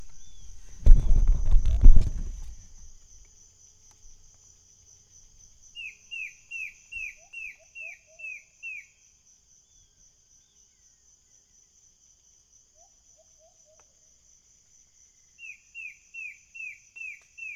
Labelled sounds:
Black-headed Antbird (Percnostola rufifrons)
- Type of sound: song
- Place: Presidente Figueredo, Brazil
- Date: 2009-04-12
- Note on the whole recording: track T2024